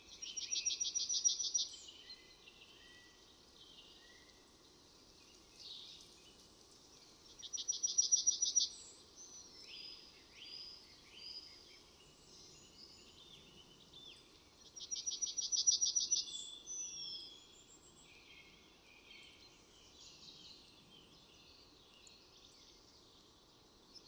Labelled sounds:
Yellowhammer (Emberiza citrinella)
- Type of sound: song
- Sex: male
- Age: adult
- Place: Béruges, Vienne, Nouvelle-Aquitaine, France
- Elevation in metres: 150
- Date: 2020-03-01 17:35